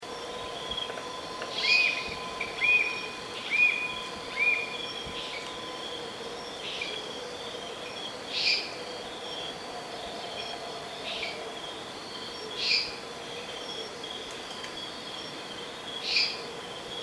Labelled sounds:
Brigida's Woodcreeper (Hylexetastes brigidai)
- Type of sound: song
- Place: Parauapebas, State of Pará, Brazil
- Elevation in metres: 200
- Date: 2019-09-25 07:30